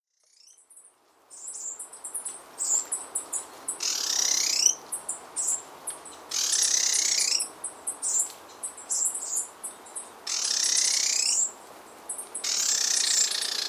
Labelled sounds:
Spot-breasted Wren (Pheugopedius maculipectus)
- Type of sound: call, song
- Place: Santuario Bosque de Niebla, Mexico
- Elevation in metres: 1400
- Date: 2016-03-20 08:30